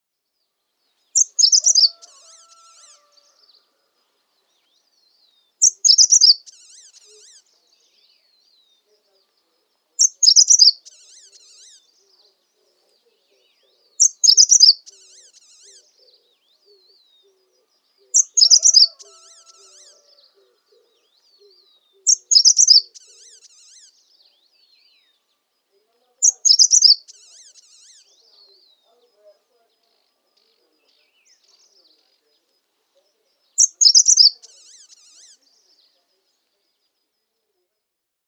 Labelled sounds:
Grey-sided Bush Warbler (Cettia brunnifrons)
- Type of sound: call
- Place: Rimbi-Yuksome rd. West Sikkim, Sikkim, India
- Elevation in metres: 1200
- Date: 2022-06-22 10:30